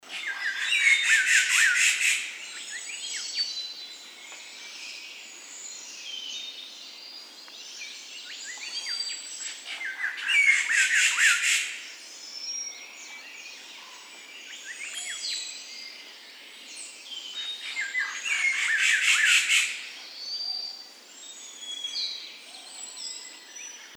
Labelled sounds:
Malia (Malia grata)
- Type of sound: song
- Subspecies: stresemanni
- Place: Sulawesi, Lore Lindu, Danau Tambing, Indonesia
- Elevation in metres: 1700
- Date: 2014-09-30 05:53